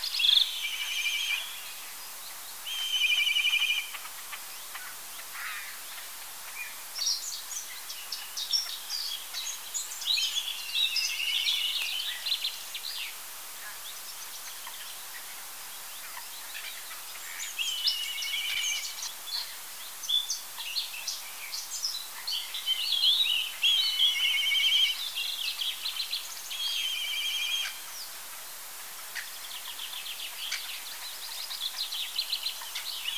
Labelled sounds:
Black Kite (Milvus migrans)
- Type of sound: call